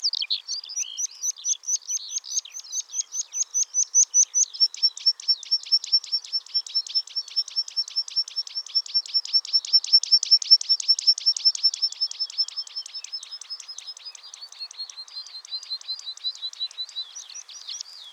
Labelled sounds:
Meadow Pipit (Anthus pratensis)
- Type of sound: song
- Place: Chavenay, Yvelines, Île-de-France, France
- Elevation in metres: 130
- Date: 2020-05-02 11:00